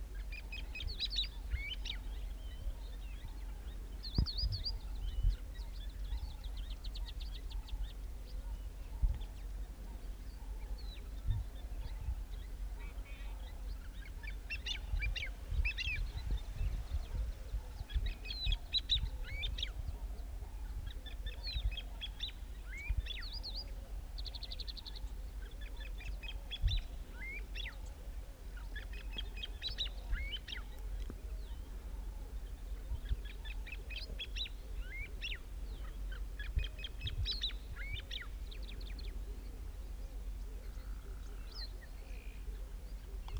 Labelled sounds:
Grey-winged Francolin (Scleroptila afra)
- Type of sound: call